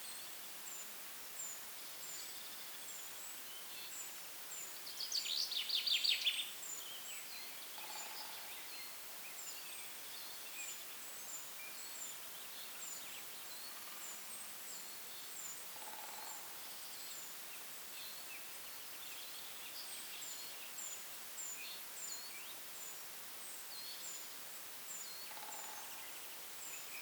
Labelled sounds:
Eurasian Treecreeper (Certhia familiaris)